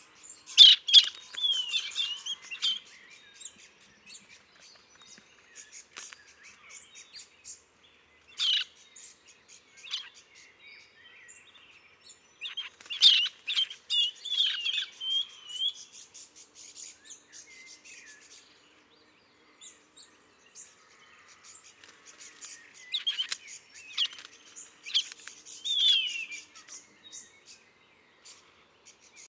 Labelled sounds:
Shining Bronze Cuckoo (Chrysococcyx lucidus)
- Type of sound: call